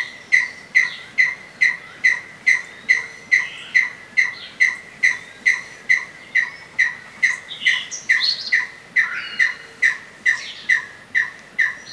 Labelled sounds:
Rufous-necked Wood Rail (Aramides axillaris)
- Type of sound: song